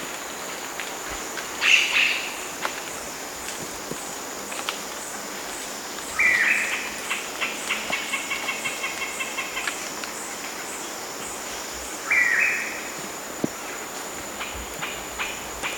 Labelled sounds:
Blue Pitta (Hydrornis cyaneus)
- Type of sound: call